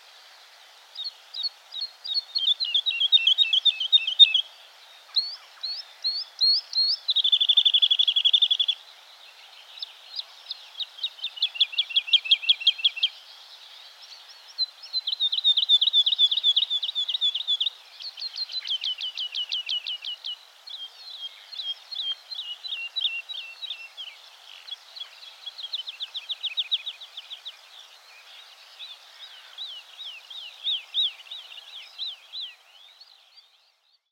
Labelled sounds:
Woodlark (Lullula arborea)
- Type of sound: song